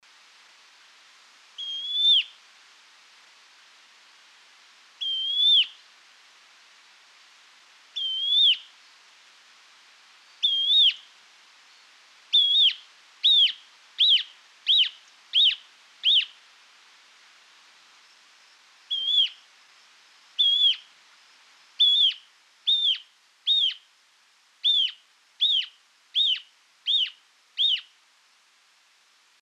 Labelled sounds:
Stripe-backed Antbird (Myrmorchilus strigilatus)
- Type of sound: song
- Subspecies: suspicax
- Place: Near JV Gonzalez, Anta Department, Salta Province, Argentina
- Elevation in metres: 380
- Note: Date approx